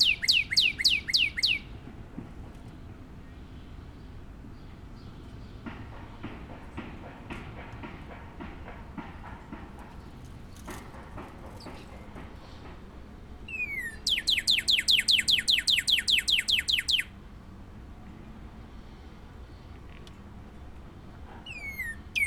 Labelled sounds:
Northern Cardinal (Cardinalis cardinalis)
- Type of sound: song